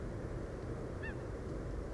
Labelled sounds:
Eurasian Coot (Fulica atra)
- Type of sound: nocturnal flight call
- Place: Saint-Junien, Haute-Vienne, Nouvelle-Aquitaine, France
- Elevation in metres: 220
- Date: 2022-03-10 00:29